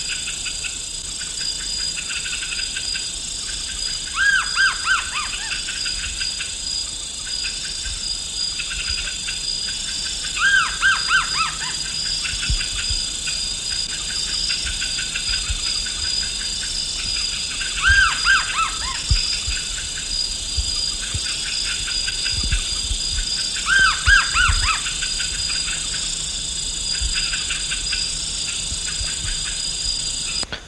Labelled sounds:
Moluccan Owlet-nightjar (Aegotheles crinifrons)
- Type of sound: song